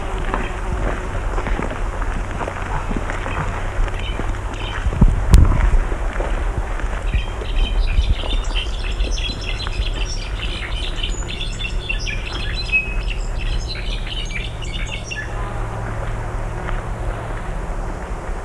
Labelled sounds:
Brown-backed Solitaire (Myadestes occidentalis)
- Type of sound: song
- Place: La Cumbre, Oaxaca, Mexico
- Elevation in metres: 2800
- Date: 1995-02-27